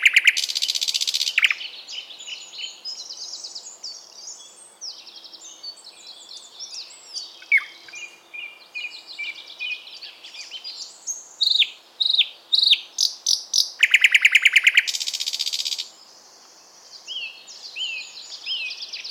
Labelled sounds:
Thrush Nightingale (Luscinia luscinia)
- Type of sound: song